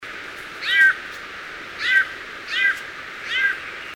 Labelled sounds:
White-necked Thrush (Turdus albicollis)
- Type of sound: call
- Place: Serra dos Orgaos National Park. Teresopolis, Brazil
- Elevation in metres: 1400
- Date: 2008-11-12 13:25
- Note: Humid montane forest